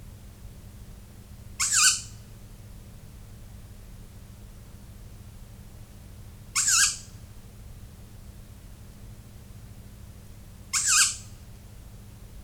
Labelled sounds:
Tawny Owl (Strix aluco)
- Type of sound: begging call